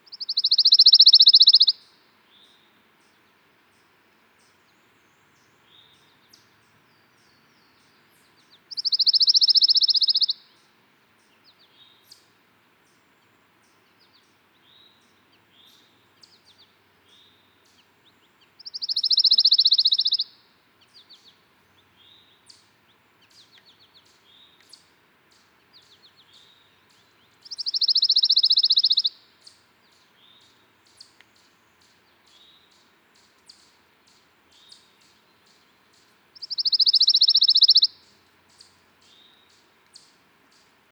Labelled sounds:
Pine Warbler (Setophaga pinus)
- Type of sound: song